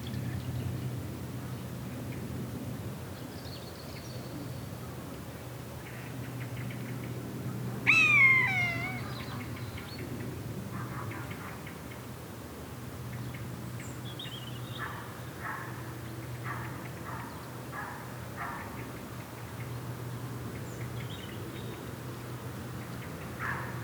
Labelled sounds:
Common Buzzard (Buteo buteo)